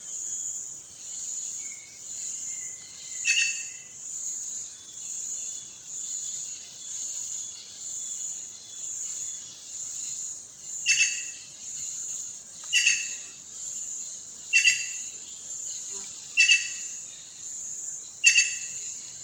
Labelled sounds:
Black-chested Jay (Cyanocorax affinis)
- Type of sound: song
- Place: Cana, Darien Province, Panama
- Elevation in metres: 850
- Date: 2019-05-03 12:10
- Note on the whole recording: Three song types in this recording (e.g., 0:09 and 3:17; 0:21; 4:03), which is a merging of 3 recordings of the same group within 10 minutes